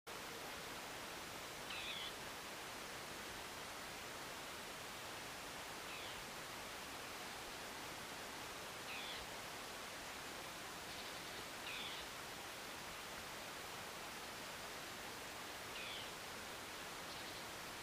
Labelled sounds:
Dartford Warbler (Curruca undata)
- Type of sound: call
- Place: ruta del agua, guillena, sevilla, andalucía, Spain
- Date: 2015-09-14
- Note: El ecosistema consiste en un sendero cerca de un río que desemboca en un pantano, en uno de los tramos hay una vía de tren avandonada con un túnel que atraviesa una montaña. El suelo es naturalmente escarpado y la vegetación consiste en un bosque de quercíneas y pinos con un espeso sustrato de matorral